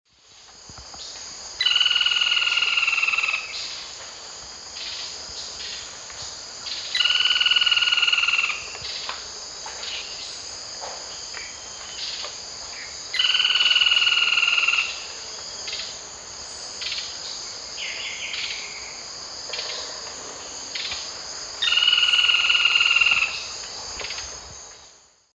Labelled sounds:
Olive-backed Foliage-gleaner (Automolus infuscatus)
- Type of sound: song
- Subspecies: infuscatus
- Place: Orellana: 'Tiputini Biodiversity Station', Ecuador
- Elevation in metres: 235